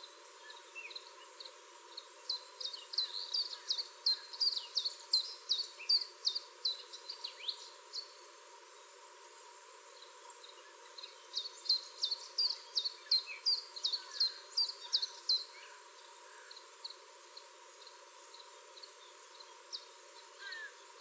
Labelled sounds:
Eurasian Blackcap (Sylvia atricapilla)
- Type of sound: song